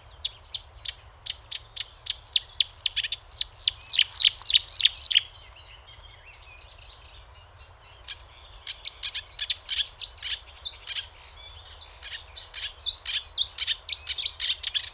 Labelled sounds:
Marsh Warbler (Acrocephalus palustris)
- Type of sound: song